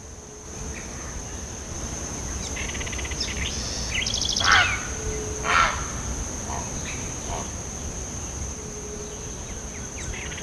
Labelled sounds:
Cocoi Heron (Ardea cocoi)
- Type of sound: call
- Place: Victoria, Entre Ríos, Argentina
- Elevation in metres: 60
- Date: 2020-11-25 16:30